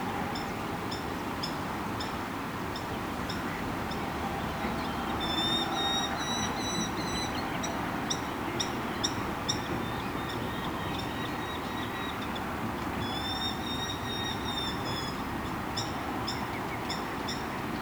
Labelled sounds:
Eurasian Hobby (Falco subbuteo)